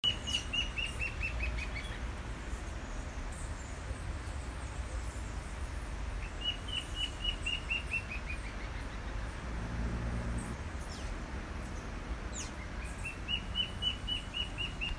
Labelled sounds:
Parker's Antbird (Cercomacroides parkeri)
- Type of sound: song
- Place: Bioparque Mariposario Bonita Farm, Dosquebradas, Risaralda, Colombia
- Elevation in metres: 1400
- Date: 2018-06-13 04:16